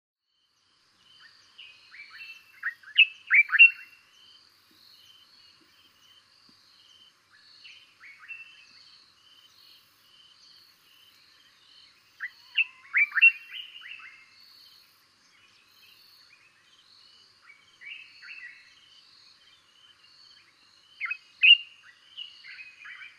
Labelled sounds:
Dark-capped Bulbul (Pycnonotus tricolor)
- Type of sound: song
- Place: Pretoriuskop area, Kruger National Park, Mpumalanga, South Africa
- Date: 2013-02-14 05:30